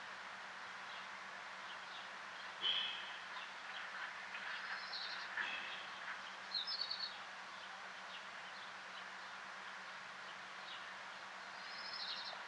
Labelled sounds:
Black Redstart (Phoenicurus ochruros)
- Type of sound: song